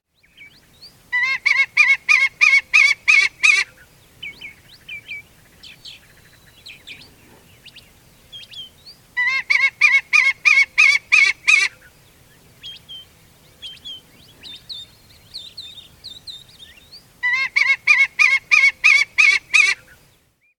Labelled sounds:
White-tailed Hawk (Geranoaetus albicaudatus)
- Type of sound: call
- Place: La Sal Del Rey, LRGV NWR, Hidalgo, Texas, United States
- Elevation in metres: 20
- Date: 2017-06-10 07:00
- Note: Bird only called once while I had the recorder on, so I looped the single call